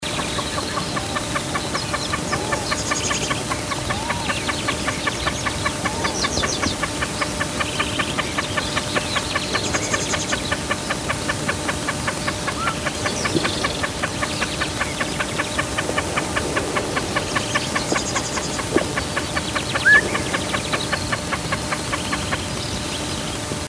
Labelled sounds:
Puna Snipe (Gallinago andina)
- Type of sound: song
- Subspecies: andina
- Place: Salta: El Churcal, Tin Tin, PN Cardones, Argentina
- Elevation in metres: 2900
- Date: 2019-11-18 05:55
- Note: From swamp just south of Prosopis forest. Gave this song almost continuously for 8 minutes